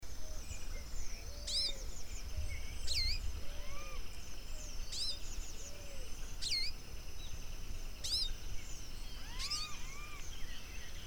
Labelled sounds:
Hooded Siskin (Spinus magellanicus)
- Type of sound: song
- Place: Forestal Belga (Cruce Caballero), San Pedro, Misiones, Argentina
- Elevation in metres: 420
- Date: 2019-10-20 10:00
- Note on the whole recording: BLL536-19 "AVES ARGENTINAS/AOP Inventario Fauna"